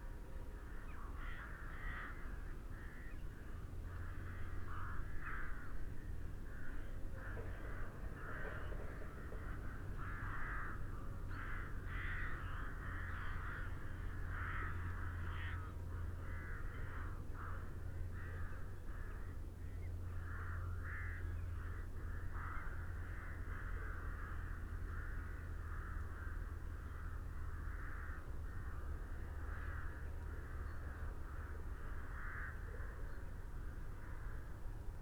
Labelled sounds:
Rook (Corvus frugilegus)